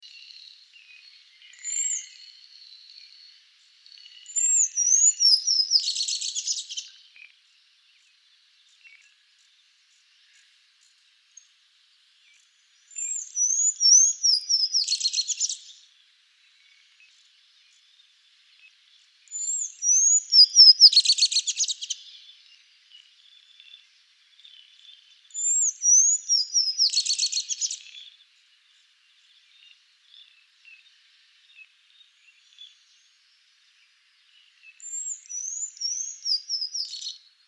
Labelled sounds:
Sayaca Tanager (Thraupis sayaca)
- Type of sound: song
- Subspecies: obscura
- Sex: male
- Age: adult
- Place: Reserva Paraba Frente Roja (Armonia), Departamento de Cochabamba, Bolivia
- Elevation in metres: 1500
- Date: 2021-11-21 05:59